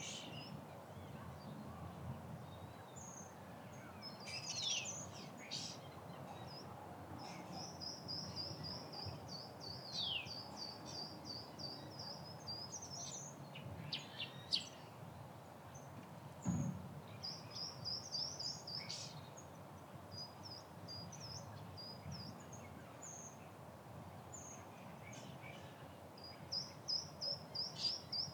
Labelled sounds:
Short-toed Treecreeper (Certhia brachydactyla)